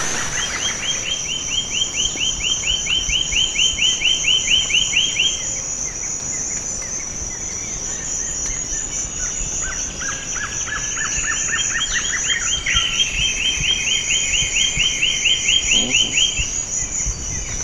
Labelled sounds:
Grey-chested Greenlet (Hylophilus semicinereus)
- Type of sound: song
- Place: Anavilhanas Archipelago, Amazonas, Brazil
- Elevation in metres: 10
- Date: 2016-05-14 08:00